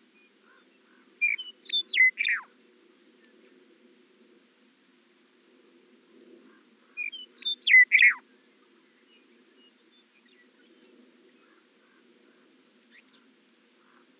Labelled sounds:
Western Meadowlark (Sturnella neglecta)